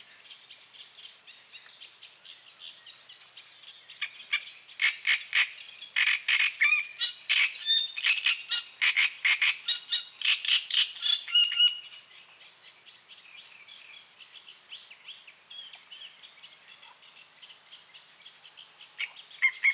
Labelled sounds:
Great Reed Warbler (Acrocephalus arundinaceus)
- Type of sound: song